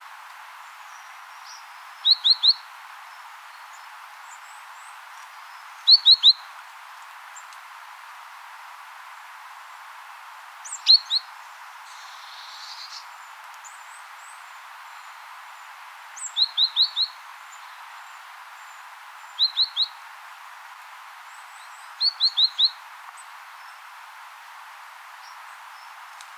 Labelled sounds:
Great Tit (Parus major)
- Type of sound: call
- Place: Augsburg, Lech km 47, 0--km 50, 4, Germany
- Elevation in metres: 500
- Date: 2014-09-30 08:00